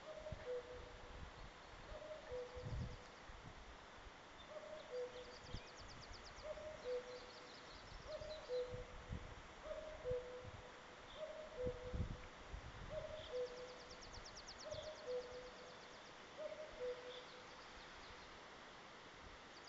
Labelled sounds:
Marsh Tit (Poecile palustris)
- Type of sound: song